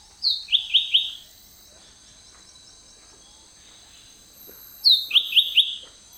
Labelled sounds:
Lesser Green Leafbird (Chloropsis cyanopogon)
- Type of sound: song
- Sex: male
- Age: adult
- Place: Panti Bird Sanctuary, Johor, Malaysia
- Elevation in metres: 10
- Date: 2022-06-03 07:04